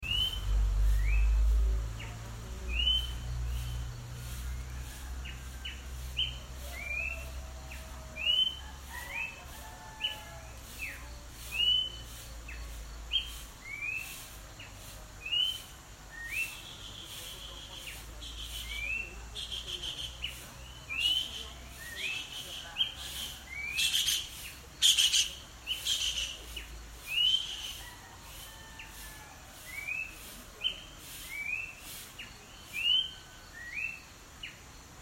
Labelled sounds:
Horsfield's Babbler (Malacocincla sepiaria)
- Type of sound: song
- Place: Glenmore, Kabupaten Banyuwangi, Jawa Timur, Indonesia
- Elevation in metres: 400
- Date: 2019-03-28 05:00
- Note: Local bird regularly singing from the vegetation close to the stream by our house. Recorded at dawn